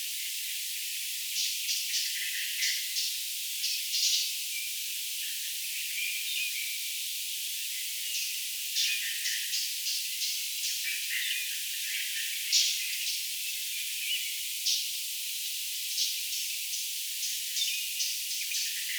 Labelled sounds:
Olive Sunbird (Cyanomitra olivacea)
- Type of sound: call